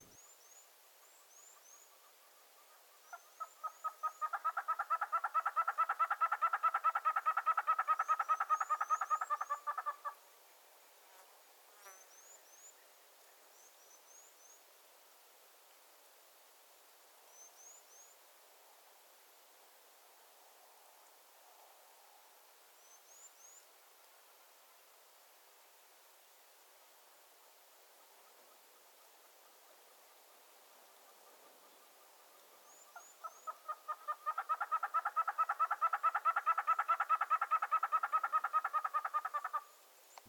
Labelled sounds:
Southern Red-billed Hornbill (Tockus rufirostris)
- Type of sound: call
- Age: adult
- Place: Temba, City of Tshwane Metropolitan Municipality, Gauteng, South Africa
- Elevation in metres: 1100
- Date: 2023-04-16 14:30